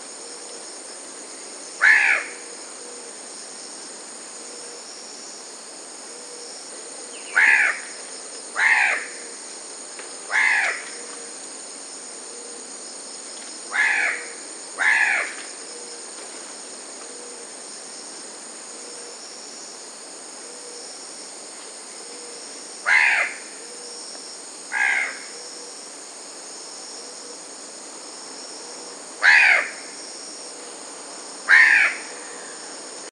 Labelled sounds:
Small Crow (Corvus samarensis)
- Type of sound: call